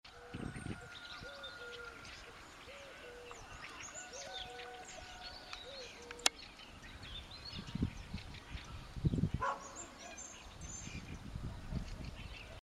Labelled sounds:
Fieldfare (Turdus pilaris)
- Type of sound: song
- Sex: male
- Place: Toky, Pidvolochys'kyi district, Ternopil's'ka oblast, Ukraine
- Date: 2019-04-07 18:25